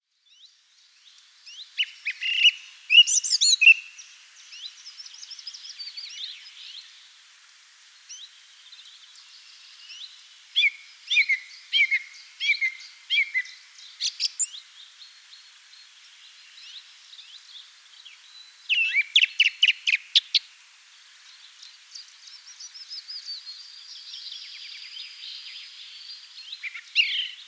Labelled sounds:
Song Thrush (Turdus philomelos)
- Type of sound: song
- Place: Hammervatnet, Levanger, Nord-Trøndelag, Norway
- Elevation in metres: 30
- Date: 2015-05-12 08:30